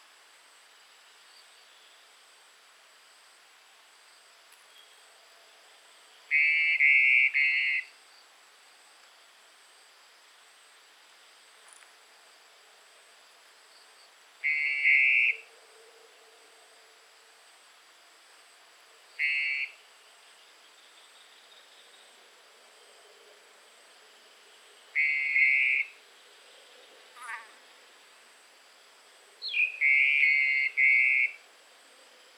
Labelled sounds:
Black-collared Starling (Gracupica nigricollis)